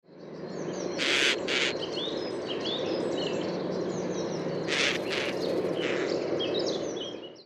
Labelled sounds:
Common Starling (Sturnus vulgaris)
- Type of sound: call
- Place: Wagbachniederung, Germany
- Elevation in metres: 104
- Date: 2011-05-07 9:20